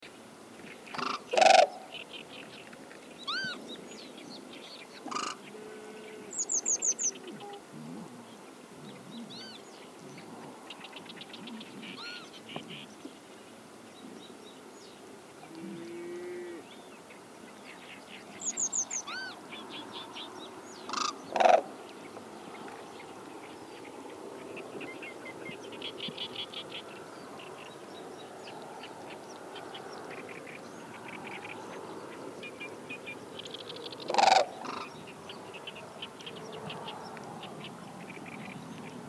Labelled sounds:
White-naped Crane (Antigone vipio)
- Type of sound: call
- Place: Bayan Nuur, Mongolia
- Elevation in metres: 950
- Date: 2017-06-03 14:34
- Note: Same pair as XC413744, XC413746